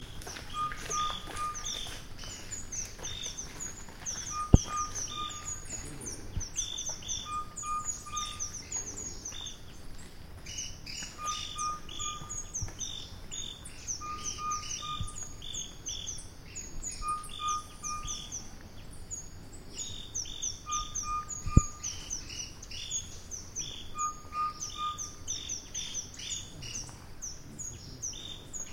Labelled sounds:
Subtropical Pygmy Owl (Glaucidium parkeri)
- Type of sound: song
- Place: Reserva Forestal El Zarza, track beyond signpost. Provincia de Zamora Chinchipe, Ecuador
- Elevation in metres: 1600
- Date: 2020-02-03 10:03